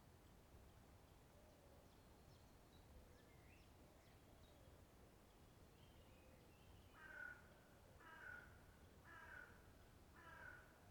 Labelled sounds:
Common Chiffchaff (Phylloscopus collybita)